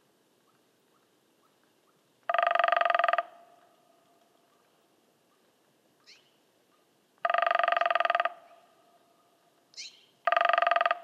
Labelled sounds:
Arizona Woodpecker (Leuconotopicus arizonae)
- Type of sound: drumming